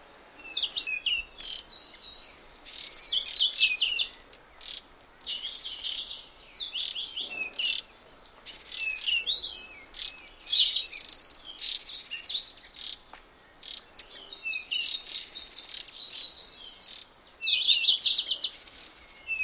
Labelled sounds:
Black-browed Bushtit (Aegithalos bonvaloti)
- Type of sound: call